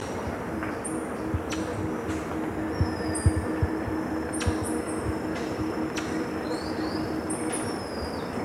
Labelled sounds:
Black-girdled Barbet (Capito dayi)
- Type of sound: song
- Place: Rio Cristalino Jungle Lodge, Mato Grosso, Brazil
- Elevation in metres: 200
- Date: 2005-07-21 09:00
- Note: ID certainty 100%. (Archiv. tape 372 side A track 24 seq. C)